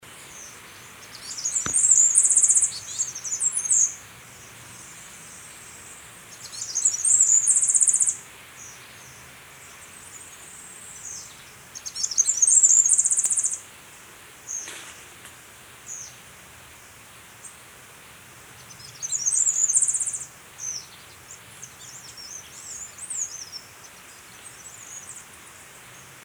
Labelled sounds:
Mountain Wren (Troglodytes solstitialis)
- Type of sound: song
- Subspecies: solstitialis
- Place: Pichincha: 1 km SSW Tandayapa, Ecuador
- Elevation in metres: 2250
- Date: 1994-01-06